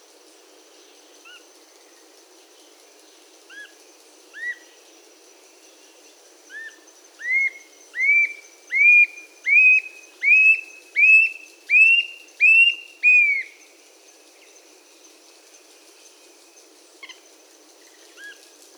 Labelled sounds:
Grey-hooded Attila (Attila rufus)
- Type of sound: song